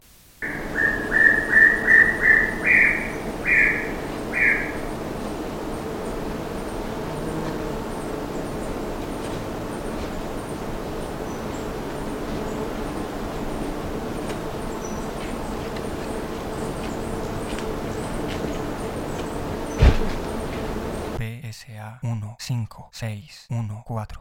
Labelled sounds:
Tawny-breasted Tinamou (Nothocercus julius)
- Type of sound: song
- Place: PNN Chingaza, San Fransisco, La Calera, Cundinamarca, Colombia
- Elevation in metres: 2970
- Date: 2003-11-20